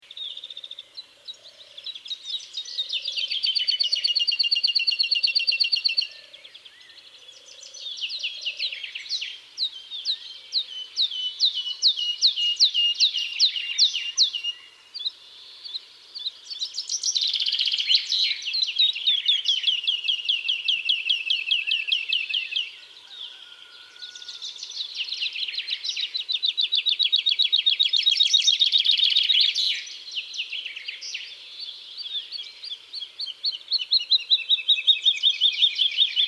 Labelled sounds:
Woodlark (Lullula arborea)
- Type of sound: song
- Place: Lesbos Prefecture (near Achladeri), North Aegean, Egeo, Greece
- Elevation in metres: 10
- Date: 2014-05-13 05:30